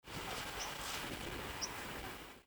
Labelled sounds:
White-throated Dipper (Cinclus cinclus)
- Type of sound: call
- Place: Isle of Skye Quarry, Holmfirth, West Yorkshire, England, United Kingdom
- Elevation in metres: 440
- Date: 2016-10-06 08:30